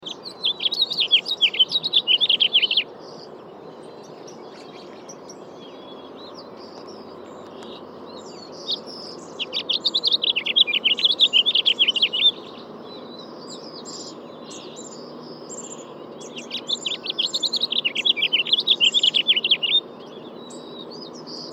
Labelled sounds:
House Finch (Haemorhous mexicanus)
- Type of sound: call, song
- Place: Putah Creek Riparian Area, Davis, Yolo Cty, California, United States
- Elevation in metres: 20
- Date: 2018-04-14 07:21